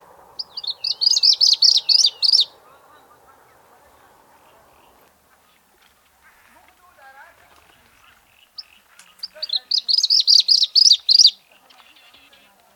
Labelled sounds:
Red-faced Crombec (Sylvietta whytii)
- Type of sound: song
- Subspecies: loringi
- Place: Yabello-mega road, Ethiopia
- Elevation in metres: 1500
- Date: 2011-02-08 07:44